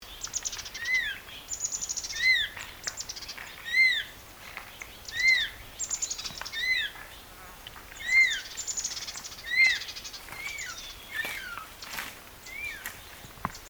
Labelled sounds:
Black-headed Grosbeak (Pheucticus melanocephalus)
- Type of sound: call
- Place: Madera Canyon, Santa Cruz Co., Arizona, United States
- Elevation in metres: 1500
- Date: 2019-07-21 11:00
- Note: About 20m away in oak/juniper woodland. Female/juvenile type bird